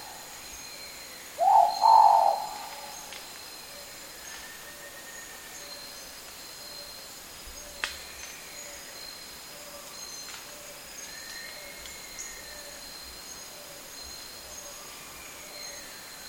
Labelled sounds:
Ochre-bellied Boobook (Ninox ochracea)
- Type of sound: song